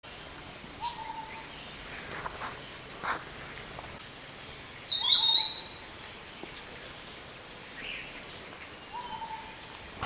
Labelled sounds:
Grey-headed Canary-flycatcher (Culicicapa ceylonensis)
- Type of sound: song
- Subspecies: calochrysea
- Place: Tatkon, Yamethin, Naypyidaw Union Territory, Myanmar
- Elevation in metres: 440
- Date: 2015-10-28 09:00